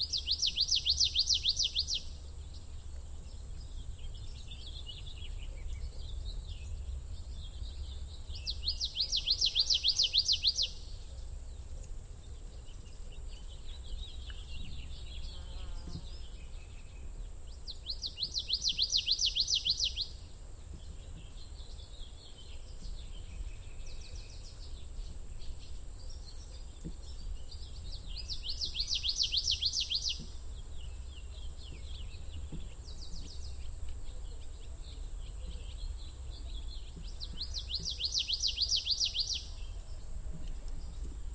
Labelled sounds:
Hooded Yellowthroat (Geothlypis nelsoni)